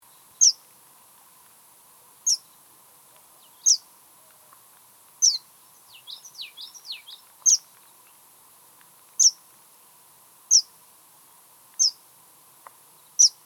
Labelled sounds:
Verdin (Auriparus flaviceps)
- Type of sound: call
- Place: Winterhaven, Imperial County, California, United States
- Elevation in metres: 50
- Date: 2021-04-17 06:00